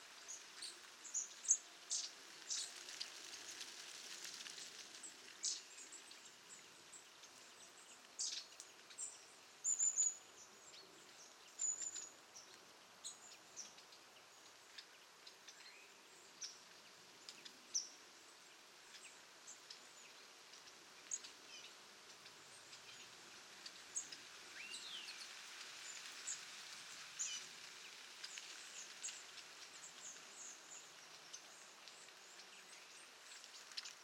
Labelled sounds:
Long-tailed Tit (Aegithalos caudatus)
- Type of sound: call